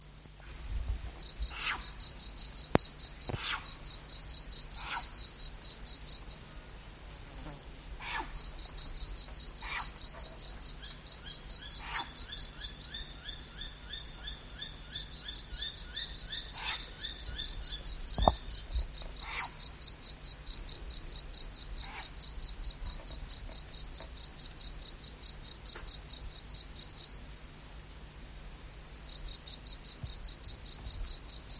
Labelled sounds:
Pheasant Coucal (Centropus phasianinus)
- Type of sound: call
- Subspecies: mui
- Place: near Los Palos, East Timor
- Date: 2005-05-06